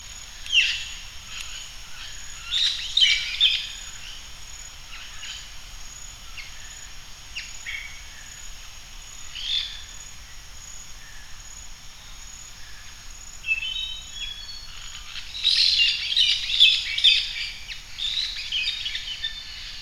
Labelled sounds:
Black-headed Parrot (Pionites melanocephalus)
- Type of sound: call
- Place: Gareno Lodge, Napo, Ecuador
- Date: 2006-02-18 08:00
- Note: ID certainty 100%. (Archiv. tape 193 side A track 29 seq. C)